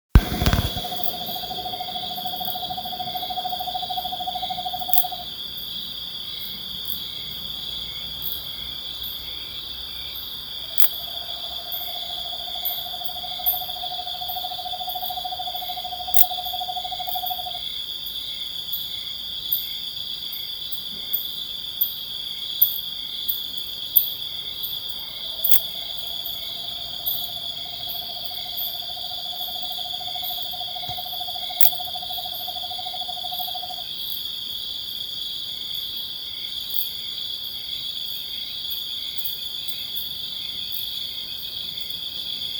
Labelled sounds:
Black-capped Screech Owl (Megascops atricapilla)
- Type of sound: song
- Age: adult
- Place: Parque Nacional Iguazú (Ruta 101), Argentina
- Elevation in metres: 240
- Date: 2022-05-07 22:00
- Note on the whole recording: Selva Secundaria con mucha presencia de Tacuara y Lianas. Cerca de arroyo